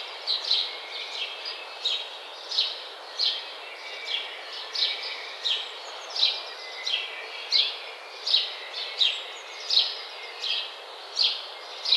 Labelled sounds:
House Sparrow (Passer domesticus)
- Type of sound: song